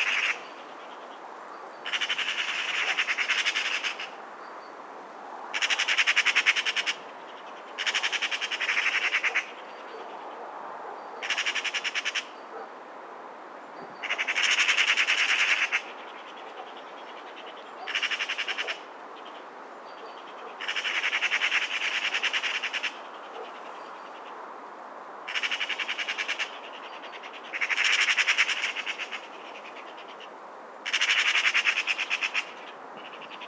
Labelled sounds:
Eurasian Magpie (Pica pica)
- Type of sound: call